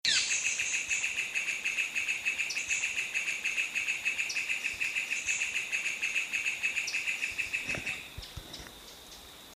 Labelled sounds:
White-collared Foliage-gleaner (Anabazenops fuscus)
- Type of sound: call, song
- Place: Araponga, Minas Gerais, Brazil
- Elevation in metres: 950
- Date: 2013-06-01 09:00